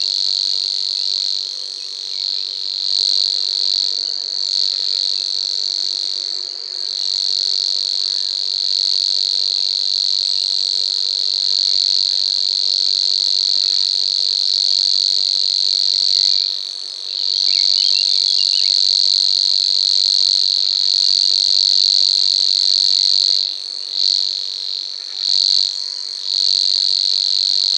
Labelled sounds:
Savi's Warbler (Locustella luscinioides)